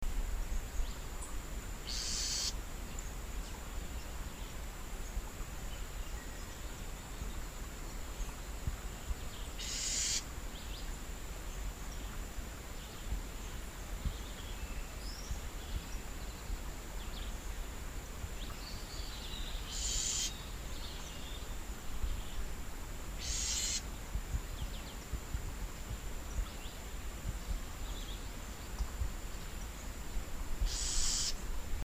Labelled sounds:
House Wren (Troglodytes aedon)
- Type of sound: call
- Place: RPPN Prima Luna, Nova Trento, Santa Catarina, Brazil
- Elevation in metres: 380
- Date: 2010-01-19 18:00
- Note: Ssp: musculus